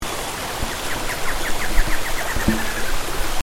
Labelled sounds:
Bar-crested Antshrike (Thamnophilus multistriatus)
- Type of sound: song
- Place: Sabanalarga, Antioquia, Colombia
- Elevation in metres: 750
- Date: 2017-06-18 16:30
- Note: Male foraging at riparian vegetation near a stream. Recording distance was 10 meters. Cut was amplified ( 4 db)